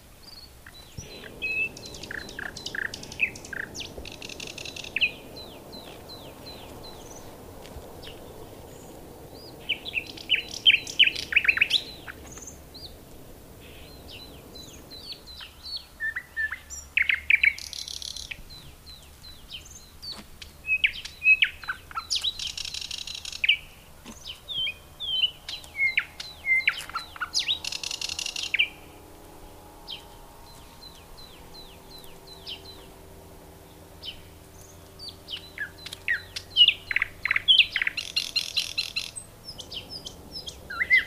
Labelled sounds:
Thrush Nightingale (Luscinia luscinia)
- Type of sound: Song